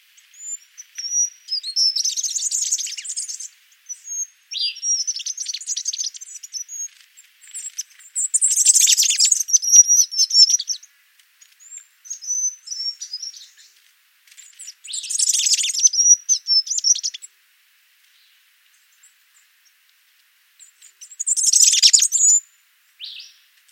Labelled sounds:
Bluish Flowerpiercer (Diglossa caerulescens)
- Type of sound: song
- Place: Cesar, Manaure, Serranía del Perijá, arriba de El Cinco, Colombia
- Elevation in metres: 2875
- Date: 2016-12-14 08:30